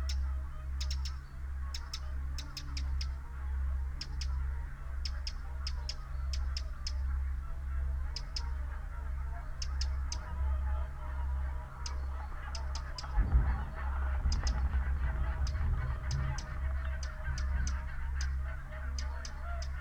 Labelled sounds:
Barnacle Goose (Branta leucopsis)